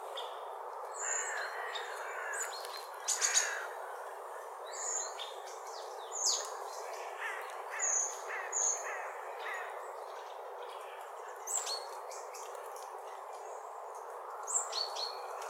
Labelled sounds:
Short-toed Treecreeper (Certhia brachydactyla)
- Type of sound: call
- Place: Bobingen / Schwettinger -in Bayern, Germany
- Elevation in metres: 516
- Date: 2018-10-15
- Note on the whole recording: in smaller mixed forest... [ ....also at a tree nursey] -- by walk of me {moved with my rollator} ... time/day now: Monday 15.10.2018--...morning ..xx a.m..MEZ . place: (( KUSApoleWOIDmitTEbisWertac15,4km-3F )) . here: ... [month10!!-year2018-walks-µ] .... all birds of this 15.10.18 walkingtour in octob. 18 see here . ..... Plus some other walks in this wood area in October 2018..see here . ... background noise: traffic -- forestry worker -- aircraft -- my rollator -- .. handling with my DM 550